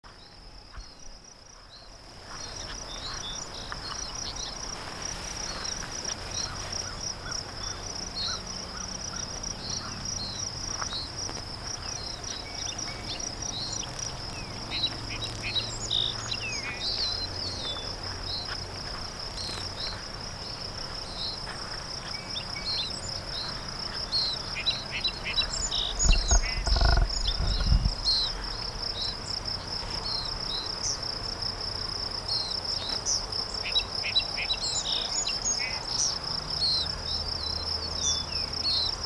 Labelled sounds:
Eastern Kingbird (Tyrannus tyrannus)
- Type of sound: call
- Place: Southwick, Hampden County, Massachusetts, United States
- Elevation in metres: 80
- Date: 2021-06-05 09:30